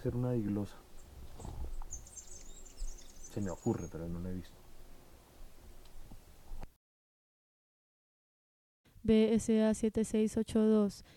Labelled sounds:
Masked Flowerpiercer (Diglossa cyanea)